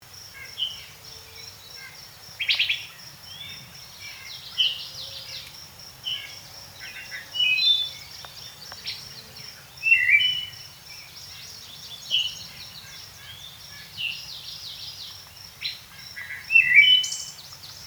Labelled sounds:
Wood Thrush (Hylocichla mustelina)
- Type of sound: call, song
- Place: Tama (near Burlington), Des Moines, Iowa, United States
- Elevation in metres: 220
- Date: 2018-07-17 08:00
- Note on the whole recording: From dense deciduous forest, about 50ft away. Recording starts with typical calls, then transitions into song